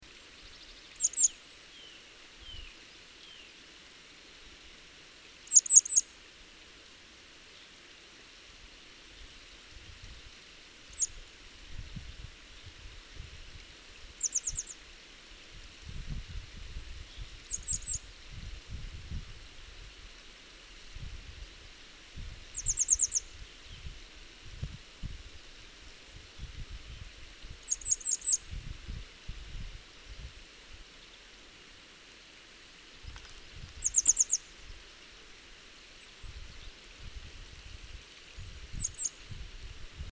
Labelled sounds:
Grey Wagtail (Motacilla cinerea)
- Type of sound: call
- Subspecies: cinerea
- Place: Smolnik, Bieszczady Mountains, Poland
- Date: 2011-03-30 15:00